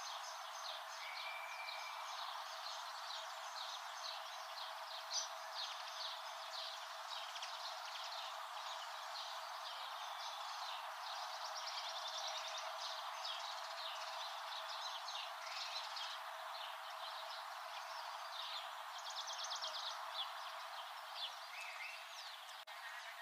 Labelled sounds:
Western Bonelli's Warbler (Phylloscopus bonelli)